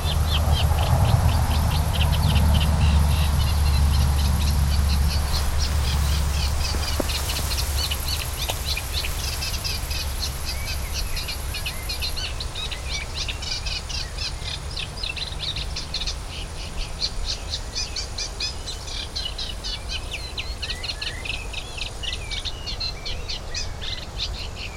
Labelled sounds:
Eurasian Reed Warbler (Acrocephalus scirpaceus)
- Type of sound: song